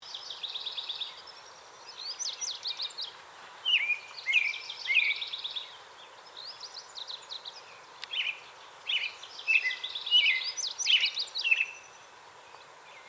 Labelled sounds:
American Robin (Turdus migratorius)
- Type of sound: song
- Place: Chicken Creek, Pine Forest Range, Humboldt County, Nevada, United States
- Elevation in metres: 2100
- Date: 2019-07-04 07:00